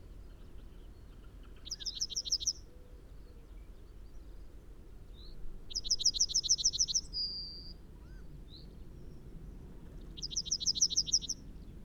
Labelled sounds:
Yellowhammer (Emberiza citrinella)
- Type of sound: song